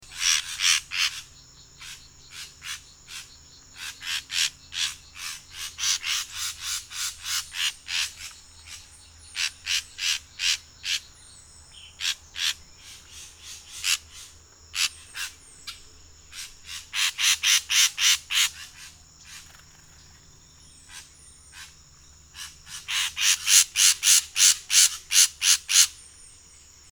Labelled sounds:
Red-throated Ant Tanager (Habia fuscicauda)
- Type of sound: call
- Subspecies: fuscicauda
- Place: La Selva, Sarapiqui, Heredia, Costa Rica
- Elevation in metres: 400
- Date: 2011-02-10 06:50
- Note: natural vocalization from one of a flock of four-five birds